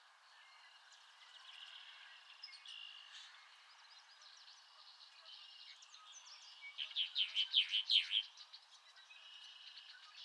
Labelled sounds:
Red-winged Blackbird (Agelaius phoeniceus)